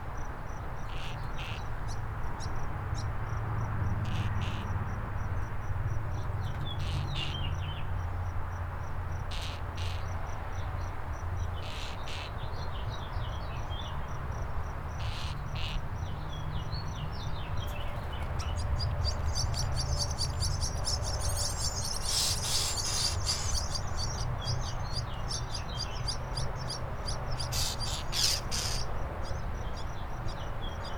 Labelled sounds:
Common Starling (Sturnus vulgaris)
- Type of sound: begging call, song
- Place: Missoula, Missoula County, Montana, United States
- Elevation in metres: 950
- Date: 2018-05-24 17:52